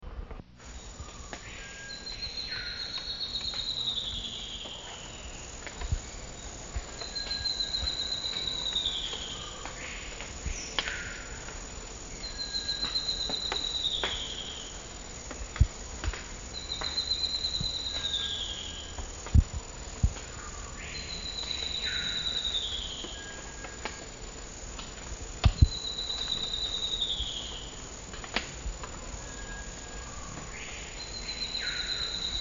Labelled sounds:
Rufous-faced Antbird (Myrmelastes rufifacies)
- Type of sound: song
- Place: Cristalino Jungle Lodge, MT, Brazil
- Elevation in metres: 250
- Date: 2004-04-05 07:20